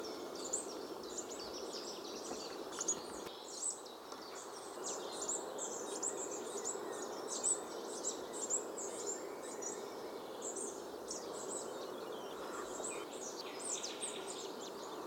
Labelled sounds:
Marsh Tit (Poecile palustris)
- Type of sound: begging call
- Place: Arbonne-la-Forêt, Seine-et-Marne, Île-de-France, France
- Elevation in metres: 80
- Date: 2021-05-29 07:00